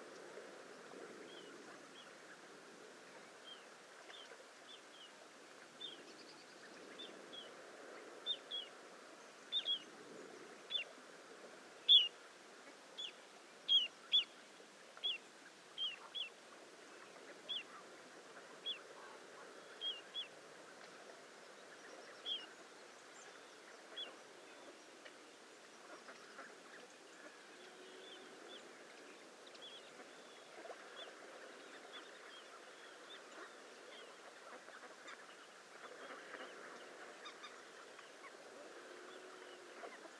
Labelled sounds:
Little Ringed Plover (Charadrius dubius)
- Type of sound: call